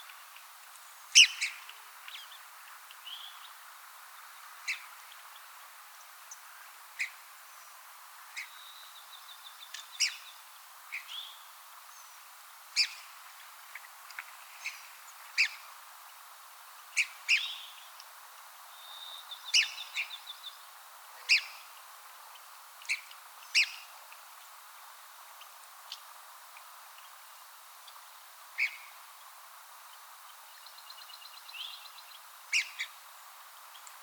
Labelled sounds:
Red-cockaded Woodpecker (Leuconotopicus borealis)
- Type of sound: call